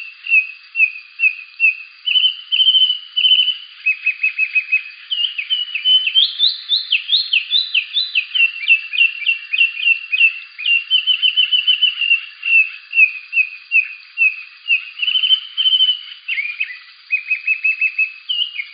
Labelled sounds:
Bearded Scrub Robin (Cercotrichas quadrivirgata)
- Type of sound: song